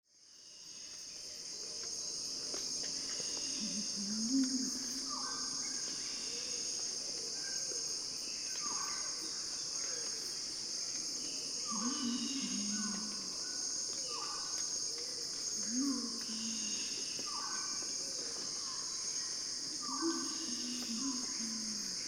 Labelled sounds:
Pinon's Imperial Pigeon (Ducula pinon)
- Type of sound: song
- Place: Waigeo, Raja Ampat Islands, West Papua, Indonesia
- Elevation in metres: 750
- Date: 2014-12-27 08:58